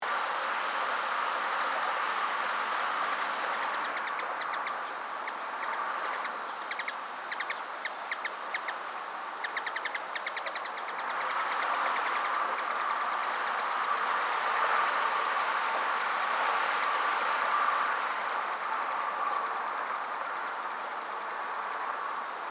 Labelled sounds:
Ruby-throated Hummingbird (Archilochus colubris)
- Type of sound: call
- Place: Minnesota Valley NWR, Old Cedar Ave Bridge, Hennepin, Minnesota, United States
- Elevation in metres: 220
- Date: 2012-09-01 06:29
- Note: Natural calls from several birds foraging in a field of jewelweed (impatiens capensis). Significant traffic and wind noise in background (reduced somewhat by a high-pass filter)